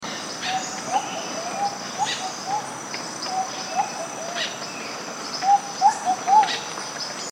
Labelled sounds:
Short-billed Pigeon (Patagioenas nigrirostris)
- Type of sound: song
- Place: Las Esquinas Rainforest Lodge, Puntarenas, Costa Rica
- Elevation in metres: 260
- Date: 2012-08-14 08:00